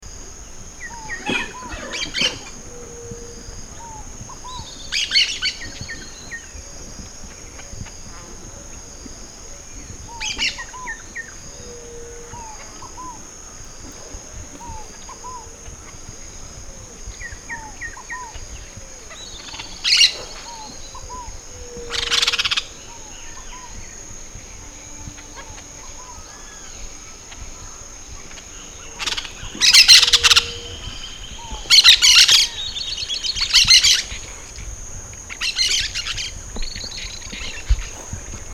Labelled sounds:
Yellow-chevroned Parakeet (Brotogeris chiriri)
- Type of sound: call
- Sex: female, male
- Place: Nossa Senhora do Livramento, Mato Grosso, Brazil
- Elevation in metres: 130
- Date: 2014-03-28 06:00